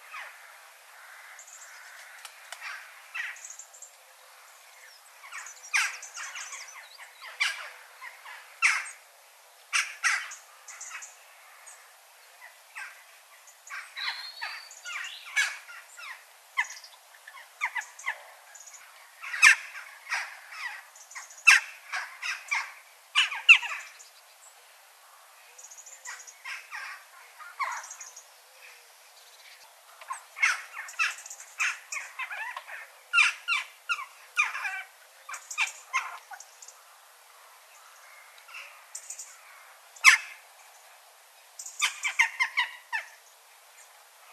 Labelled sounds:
Western Jackdaw (Coloeus monedula)
- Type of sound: call